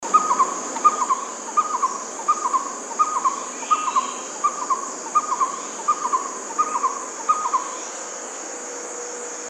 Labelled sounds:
Moustached Barbet (Psilopogon incognitus)
- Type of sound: song
- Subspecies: eurous
- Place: Phou Hi Poun National Bio-Diversity Conservation Area, Bolikhamsai, Laos
- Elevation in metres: 440
- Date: 2013-02-25 16:15
- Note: The last part of a longer song series. Subspecies is not clear but is probably euroa